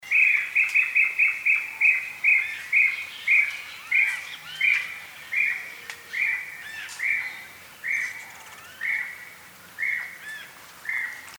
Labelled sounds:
Lesser Ground Cuckoo (Morococcyx erythropygus)
- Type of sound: song
- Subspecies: erythropygus
- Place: La Ensenada Lodge, Puntarenas, Costa Rica
- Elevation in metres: 20
- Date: 2019-02-06